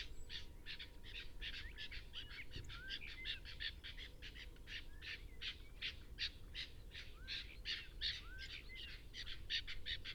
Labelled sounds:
Red-legged Partridge (Alectoris rufa)
- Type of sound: call